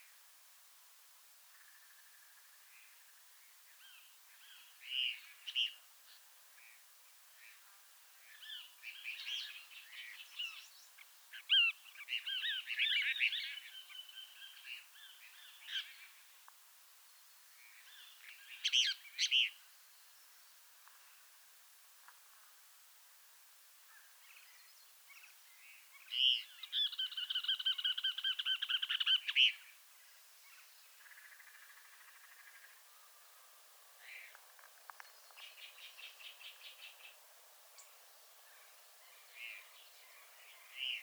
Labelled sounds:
Cassin's Kingbird (Tyrannus vociferans)